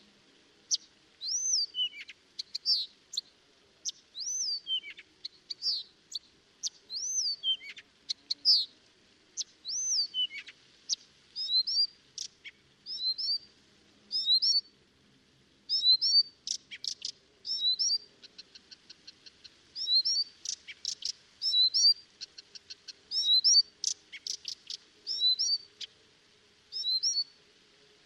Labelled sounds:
Blyth's Reed Warbler (Acrocephalus dumetorum)
- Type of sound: song